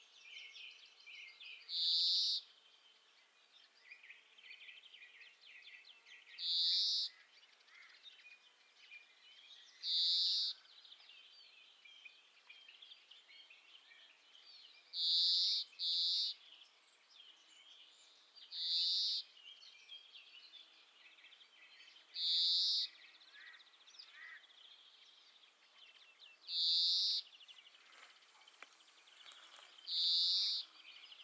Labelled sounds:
European Greenfinch (Chloris chloris)
- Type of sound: song